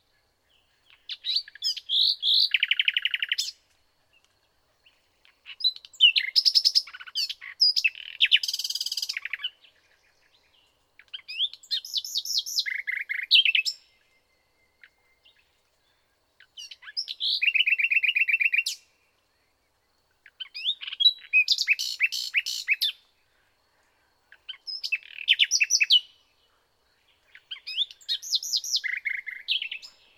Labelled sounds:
Common Nightingale (Luscinia megarhynchos)
- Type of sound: song